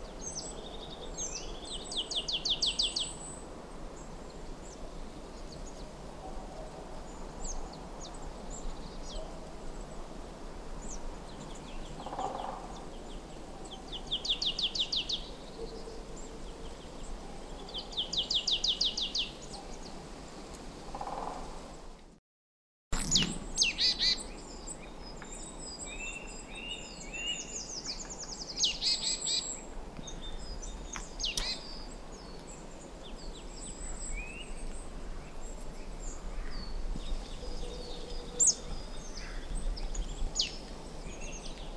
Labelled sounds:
Marsh Tit (Poecile palustris)